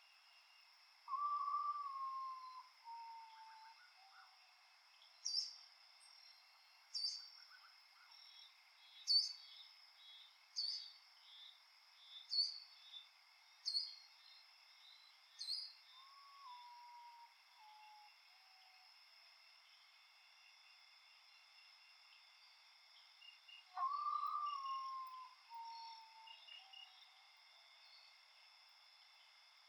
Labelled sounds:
Common Potoo (Nyctibius griseus)
- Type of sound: song